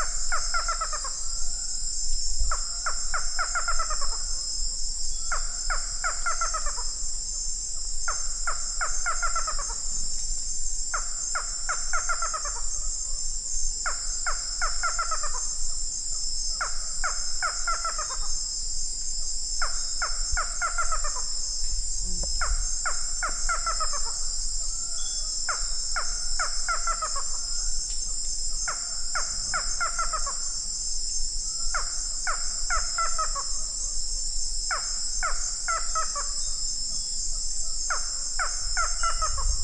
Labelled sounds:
Cryptic Forest Falcon (Micrastur mintoni)
- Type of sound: call